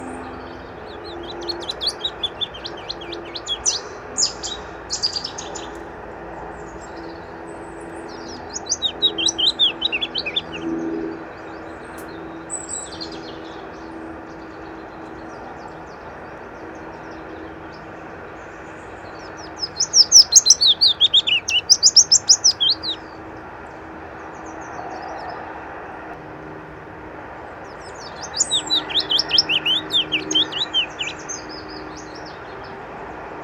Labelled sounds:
Willow Warbler (Phylloscopus trochilus)
- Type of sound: song
- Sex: male
- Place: Arrondissement de Saintes (near Saintes), Charente-Maritime, Nouvelle-Aquitaine, France
- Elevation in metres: 0
- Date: 2022-04-09 10:30